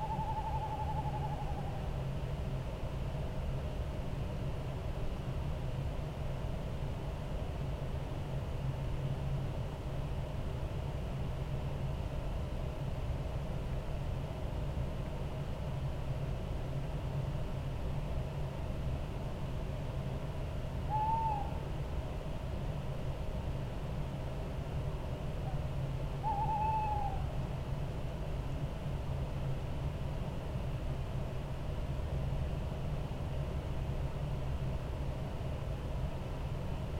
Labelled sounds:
Tawny Owl (Strix aluco)
- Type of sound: call